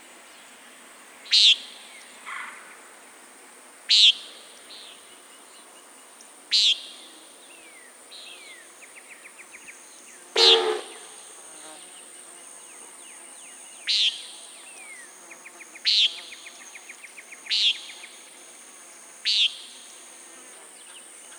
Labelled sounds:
Common Nighthawk (Chordeiles minor)
- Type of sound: flight call